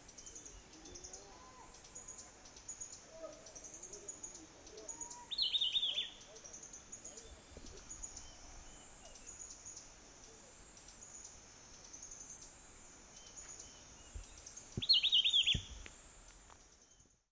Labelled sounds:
Chin Hills Wren-Babbler (Spelaeornis oatesi)
- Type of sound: song